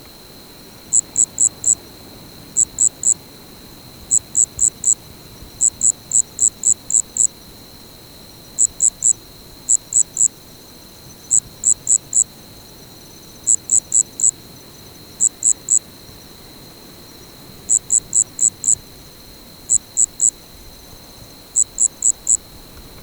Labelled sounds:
Eumodicogryllus chivensis
- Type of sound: calling song
- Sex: male
- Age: adult
- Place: Socotra, Neet, Yemen
- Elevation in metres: 0
- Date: 2010-10-28 20:39
- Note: RecRF10118